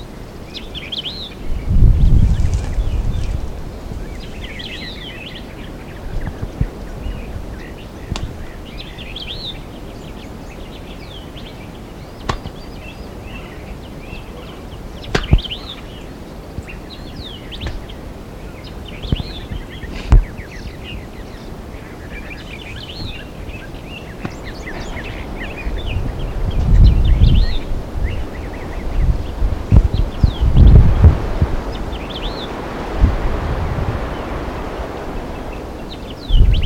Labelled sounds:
White-eyed Vireo (Vireo griseus)
- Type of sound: song